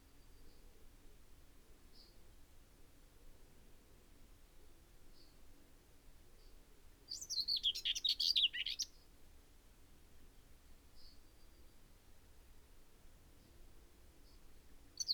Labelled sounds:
Common Whitethroat (Curruca communis)
- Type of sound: song